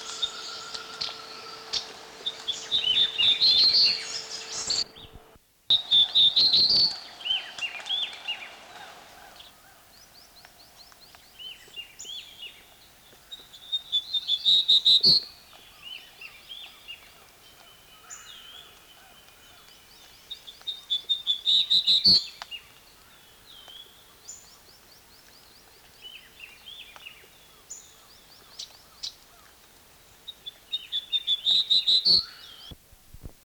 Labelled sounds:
Grey-and-gold Warbler (Myiothlypis fraseri)
- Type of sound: song